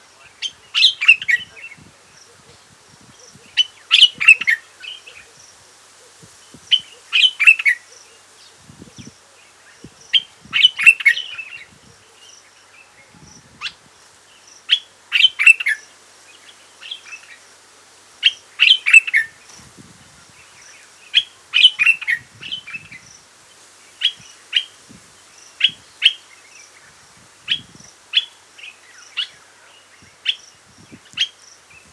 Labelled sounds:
Dark-capped Bulbul (Pycnonotus tricolor)